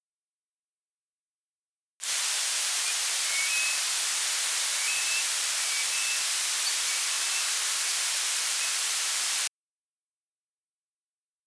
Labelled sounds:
Eurasian Stone-curlew (Burhinus oedicnemus)
- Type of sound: call, song
- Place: Cabanas de Tavira (near Cabanas), Tavira, Faro, Portugal
- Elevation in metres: 0
- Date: 2018-09-12 19:44